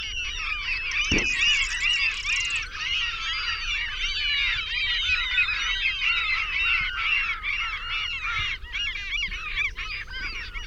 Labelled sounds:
Common Gull (Larus canus)
- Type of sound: call, flight call
- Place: Ryedale District (near Helperthorpe), North Yorkshire, England, United Kingdom
- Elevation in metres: 90
- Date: 2009-04-13
- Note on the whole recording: Mew gull calls ... not filtered ... parabolic ... background noise ... recorded early morning